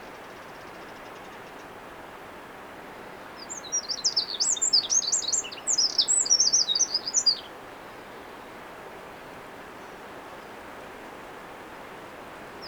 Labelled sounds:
Eurasian Wren (Troglodytes troglodytes)
- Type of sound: song